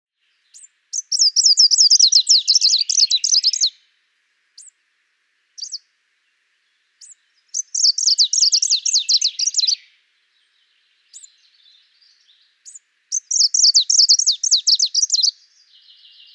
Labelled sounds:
Greenish Warbler (Phylloscopus trochiloides)
- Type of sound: song
- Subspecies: viridanus
- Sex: male
- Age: adult
- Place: Półwysep Helski, Poland
- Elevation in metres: 0
- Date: 2020-06-12 18:00
- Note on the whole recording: male nr1 In the background small flock of Parrot Crossbill feeding on Pine cones - start at 0:37.600